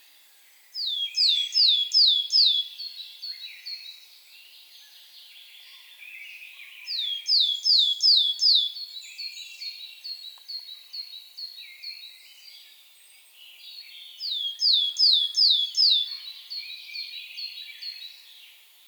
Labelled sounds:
Willow Tit (Poecile montanus)